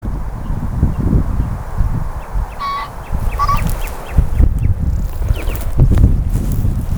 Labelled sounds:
Common Pheasant (Phasianus colchicus)
- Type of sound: song
- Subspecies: mongolicus
- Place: Zhabagly, Tulkibas, South Kazakhstan, Kazakhstan
- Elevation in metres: 1900
- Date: 2014-05-14 04:00